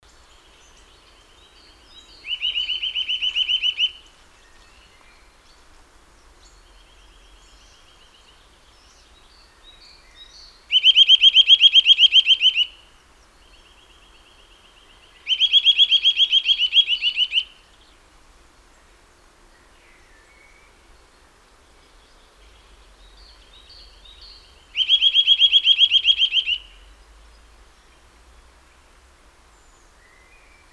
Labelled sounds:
Eurasian Nuthatch (Sitta europaea)
- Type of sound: song
- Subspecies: caesia
- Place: Jabłonna (near Gmina Jabłonna), Legionowo County, Masovian Voivodeship, Poland
- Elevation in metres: 80
- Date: 2013-04-17 14:00